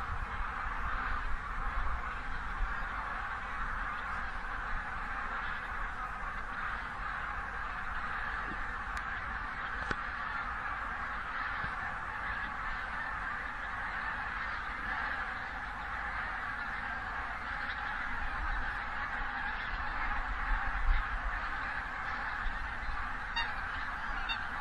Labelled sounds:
Taiga Bean Goose (Anser fabalis)
- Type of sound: flight call